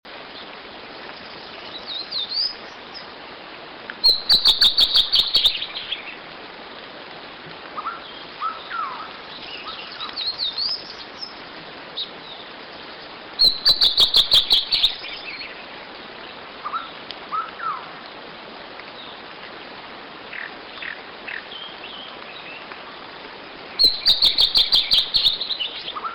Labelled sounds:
Bertoni's Antbird (Drymophila rubricollis)
- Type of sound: song
- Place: Fazenda Santa Rita, Parque Nacional da Serra do Itajaí, Indaial, Santa Catarina, Brazil
- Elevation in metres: 770
- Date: 2007-09-08